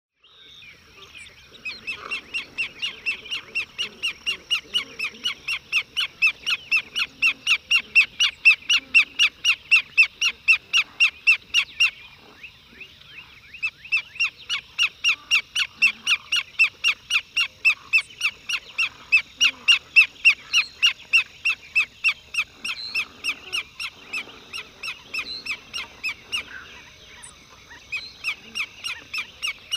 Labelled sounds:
Greater Yellowlegs (Tringa melanoleuca)
- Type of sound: call, flight call
- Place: River Lakes Conservation Area near Viera, Brevard Co, Florida, United States
- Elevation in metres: 0
- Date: 2018-04-03 07:29